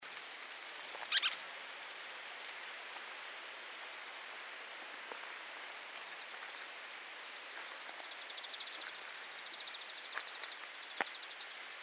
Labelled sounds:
White-browed Chat-Tyrant (Ochthoeca leucophrys)
- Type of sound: call
- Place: Huarochirí, Lima, Peru
- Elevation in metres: 2800
- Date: 2015-07-16 13:00